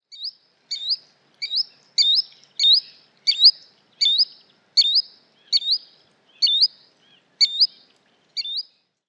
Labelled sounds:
Green Sandpiper (Tringa ochropus)
- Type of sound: flight call
- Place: Kråkenvägen, Nordmaling Municipality, Västerbotten County, Sweden
- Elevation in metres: 10
- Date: 2023-05-03 15:00